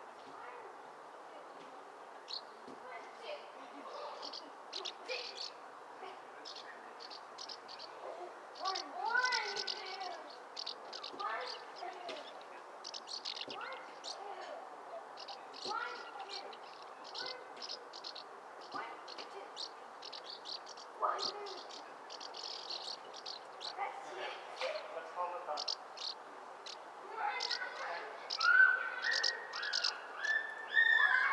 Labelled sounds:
Common House Martin (Delichon urbicum)
- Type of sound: flight call